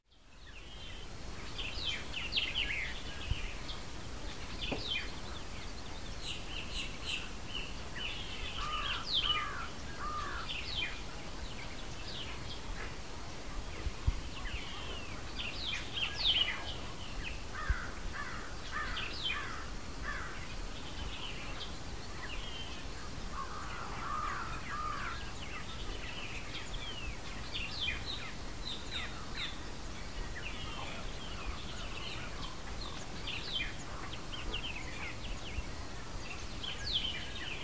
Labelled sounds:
White-eyed Vireo (Vireo griseus)
- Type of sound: call, song
- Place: Pouratis Pond, Everglades National Park, Miami-Dade Co., Florida, United States
- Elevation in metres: 0
- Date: 2016-04-28 06:38
- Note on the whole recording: All lake edge in willows